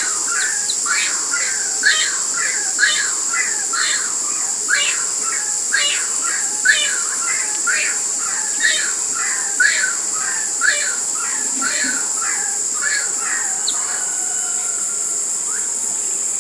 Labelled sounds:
Pale-vented Bush-hen (Amaurornis moluccana)
- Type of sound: call